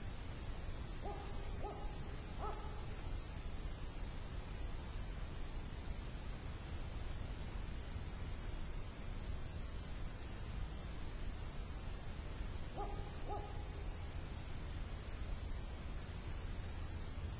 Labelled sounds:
Ural Owl (Strix uralensis)
- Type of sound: alarm call